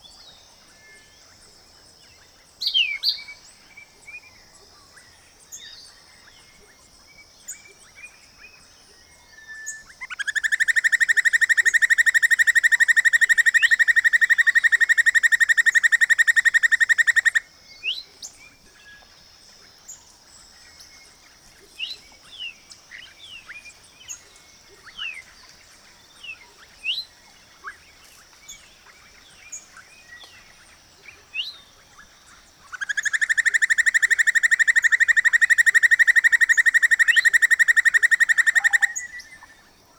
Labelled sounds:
White-necked Puffbird (Notharchus hyperrhynchus)
- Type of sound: song